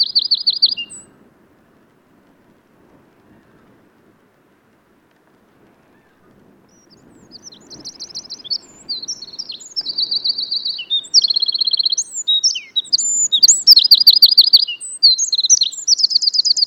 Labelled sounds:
Eurasian Wren (Troglodytes troglodytes)
- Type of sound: song